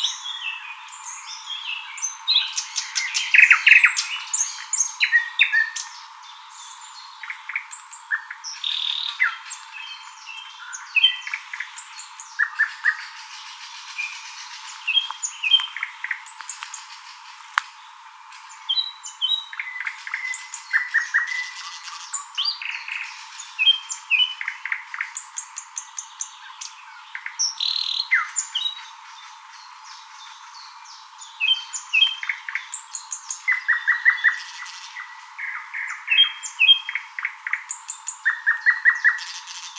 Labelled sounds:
Thrush Nightingale (Luscinia luscinia)
- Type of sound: song